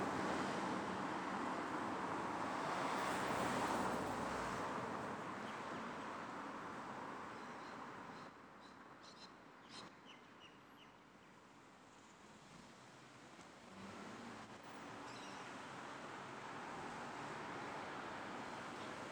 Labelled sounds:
Common Myna (Acridotheres tristis)
- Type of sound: song